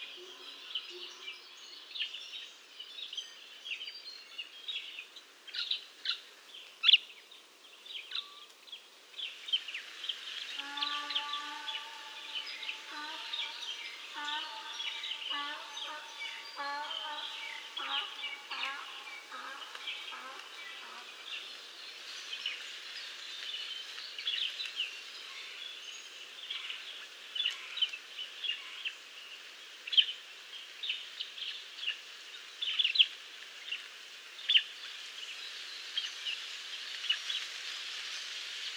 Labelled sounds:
Grey Silky-flycatcher (Ptiliogonys cinereus)
- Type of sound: call